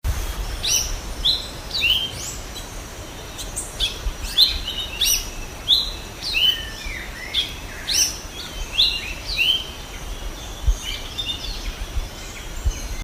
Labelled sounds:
Scarlet-rumped Tanager (Ramphocelus passerinii)
- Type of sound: song
- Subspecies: passerinii
- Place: Arenal Observatory Lodge, Fortuna, Costa Rica
- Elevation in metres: 750
- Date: 2016-07-27 09:30